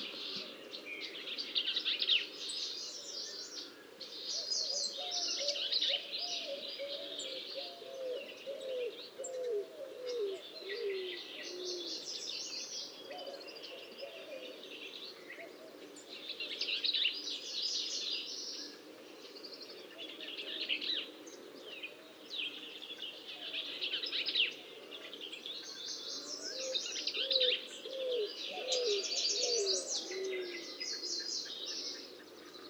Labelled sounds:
Greater Roadrunner (Geococcyx californianus)
- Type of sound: song